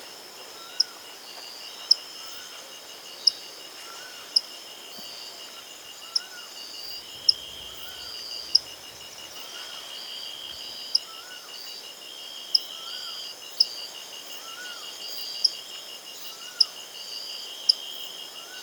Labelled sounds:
Scissor-tailed Nightjar (Hydropsalis torquata)
- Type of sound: call
- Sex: male
- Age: adult
- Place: Damião, Paraíba, Brazil
- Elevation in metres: 600
- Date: 2023-04-05 18:30